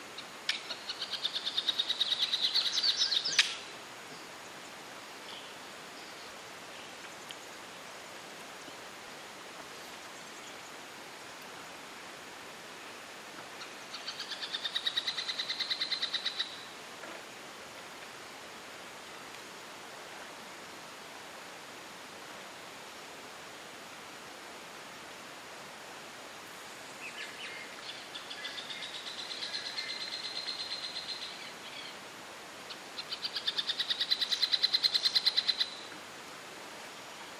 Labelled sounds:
Little Woodpecker (Veniliornis passerinus)
- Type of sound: song
- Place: Santa Rita do Novo Destino, Goiás, Chácara Jayrson, Brazil
- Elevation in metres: 500
- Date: 2023-04-01 6:25